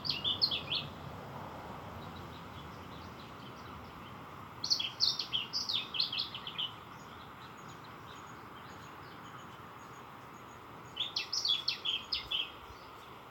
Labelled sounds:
Lemon-bellied Flyrobin (Microeca flavigaster)
- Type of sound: dawn song